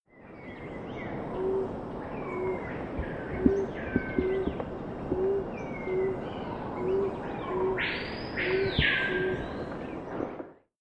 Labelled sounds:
Black-spotted Barbet (Capito niger)
- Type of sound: song
- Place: Km 19, road D6, Roura, French Guiana
- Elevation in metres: 220
- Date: 2019-08-22 12:00